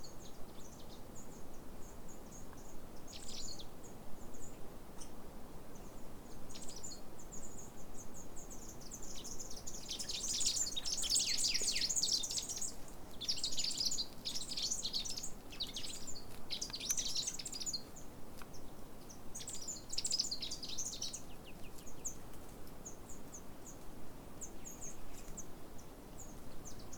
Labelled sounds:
Giant Conebill (Conirostrum binghami)
- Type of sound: song
- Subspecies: fraseri
- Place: Carhuaz, Áncash, Peru
- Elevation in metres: 4300
- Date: 2016-07-09 10:55
- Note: La grabación no fué modificada, no fué filtrada, tampoco se cortaron secciones dentro de la grabación proporcionada, solo se cortó la parte inicial y final de la grabación. El hábitat corresponde a Bosque Mixto (Polylepis weberbaueri, P. sericea y Gynoxys sp.), el grupo era de 4 individuos ubicados en la parte alta del dosel, a unos 15 metros del suelo. Son árboles bastante viejos y muy grandes, solo hallados en parches de dificil acceso y de altitud (msnm) considerable. Las aves interactuaban entre ellas, se desplazaban entre las ramas de los árboles, al parecer tenían una especie de ruta, debido a que fueron escuchadas a los 50 metros de distancia y progresivamente se acercaban hasta alejarse. Esta bandada se presentaba desconectada de las demás aves, como si no les importara la presencia de estas (entre ellas Xenodacnis parina, Atlapetes rufigenis, Cranioleuca baroni y Geocerthia serrana). Todos los individuos presentaban un plumaje adulto. Tuve algunos problemas con el viento durante la grabación